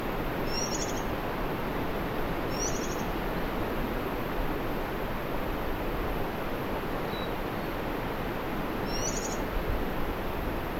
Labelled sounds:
Silvereye (Zosterops lateralis)
- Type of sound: call
- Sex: male
- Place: Karangarua, Westland District, West Coast, New Zealand
- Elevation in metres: 90
- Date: 2018-01-25 13:30
- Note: very silent, recorded from close proximity